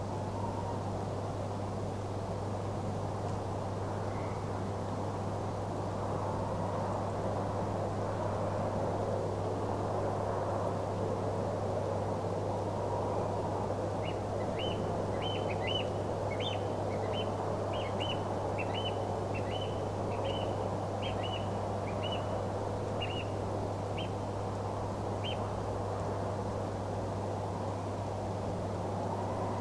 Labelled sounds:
Tawny Owl (Strix aluco)